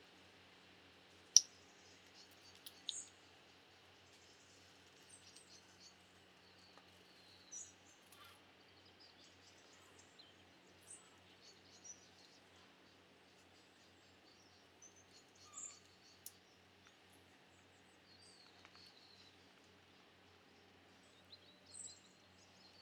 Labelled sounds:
Red-breasted Flycatcher (Ficedula parva)
- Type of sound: call